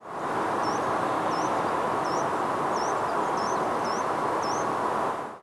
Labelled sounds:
Short-toed Treecreeper (Certhia brachydactyla)
- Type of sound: call
- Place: Monument A Georges Brugmann (near Jette), Bruxelles, Belgium
- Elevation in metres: 40
- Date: 2020-08-19 06:04
- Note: Editing: amplify +20 db